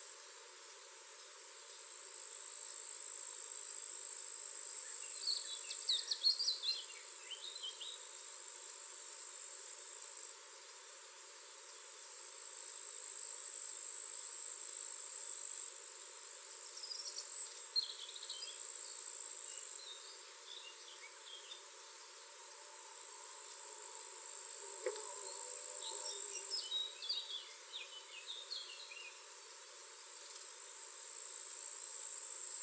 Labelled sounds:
European Robin (Erithacus rubecula)
- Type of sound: song